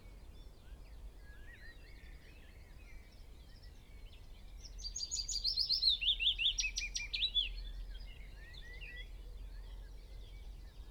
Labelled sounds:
Willow Warbler (Phylloscopus trochilus)
- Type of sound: song